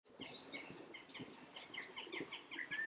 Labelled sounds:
Western Jackdaw (Coloeus monedula)
- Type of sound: song
- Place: Casa Riposo Assisi (near Assisi), Provincia di Perugia, Umbria, Italy
- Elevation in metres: 360
- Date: 2017-03-29 14:00